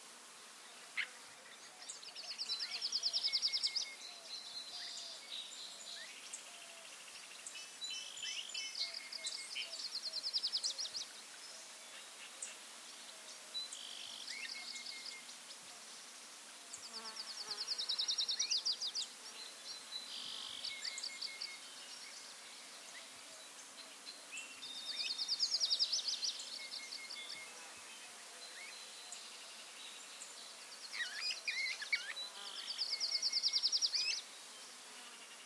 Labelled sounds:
Nutting's Flycatcher (Myiarchus nuttingi)
- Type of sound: call